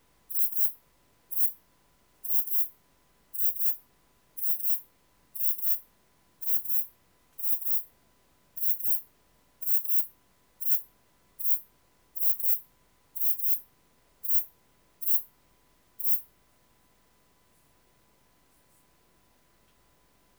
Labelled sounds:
Swiss Saddle Bush-cricket (Ephippiger persicarius)
- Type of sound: calling song
- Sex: male
- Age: adult
- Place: Folgaria (near Serrada), Provincia autonoma di Trento, Trentino-Alto Adige, Italy
- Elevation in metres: 1300
- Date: 2022-09-10 01:00
- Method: studio recording